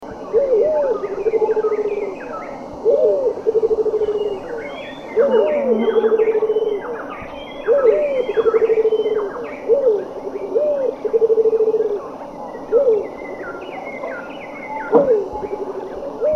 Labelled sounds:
Mourning Collared Dove (Streptopelia decipiens)
- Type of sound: song
- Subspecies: ambigua
- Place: Liwonde Safari Camp, Machinga, Southern Region, Malawi
- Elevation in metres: 480
- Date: 2015-12-05 13:45
- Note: ID based on comparison with sounds on XC